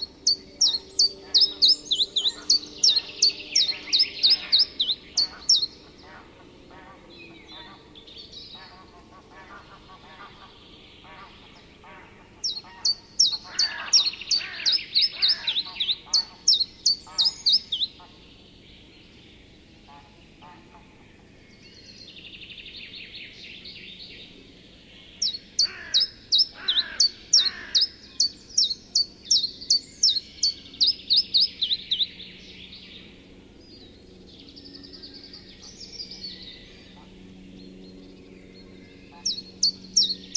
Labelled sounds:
Common Chiffchaff (Phylloscopus collybita)
- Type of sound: song